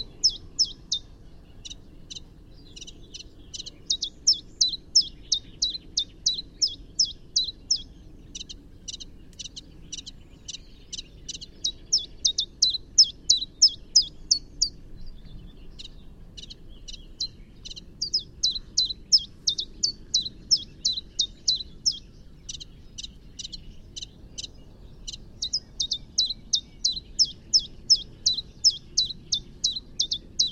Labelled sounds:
Common Chiffchaff (Phylloscopus collybita)
- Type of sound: song